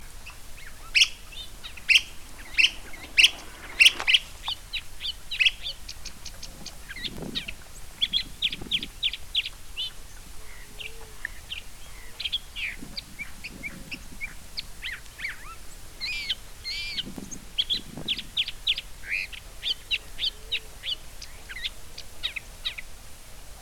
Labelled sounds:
Ocellated Thrasher (Toxostoma ocellatum)
- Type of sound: song
- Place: Teotitlan, Oaxaca, Mexico
- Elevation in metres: 1500
- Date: 2001-03-12 08:00
- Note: ID certainty 100%. (Archiv. tape 121 side B track 42 seq. A)